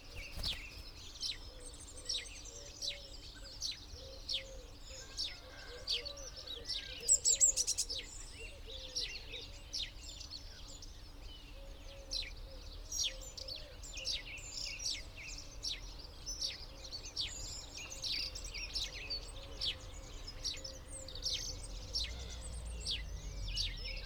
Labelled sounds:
Eurasian Tree Sparrow (Passer montanus)
- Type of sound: call